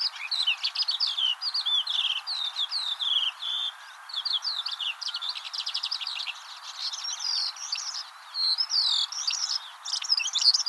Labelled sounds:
Calandra Lark (Melanocorypha calandra)
- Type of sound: flight song